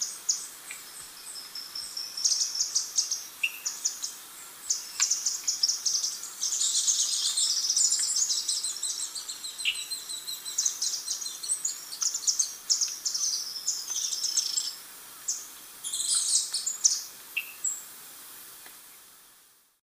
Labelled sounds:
Handsome Flycatcher (Nephelomyias pulcher)